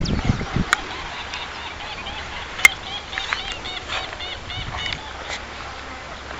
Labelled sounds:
Wattled Jacana (Jacana jacana)
- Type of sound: call
- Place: Bachaquero, Venezuela
- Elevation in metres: 10
- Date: 2011-03-15